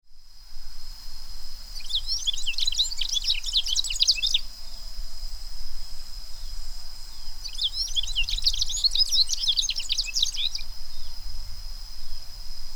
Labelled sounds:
Cape Canary (Serinus canicollis)
- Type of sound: song
- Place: Sphinx, above Monk's Cowl, Drakensberg, KwaZulu-Natal, South Africa
- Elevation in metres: 1700
- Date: 2015-11-23 10:00